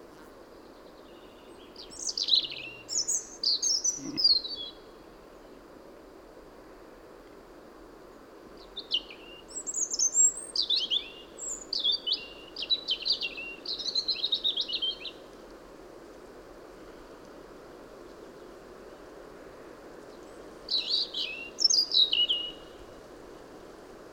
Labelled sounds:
European Robin (Erithacus rubecula)
- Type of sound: song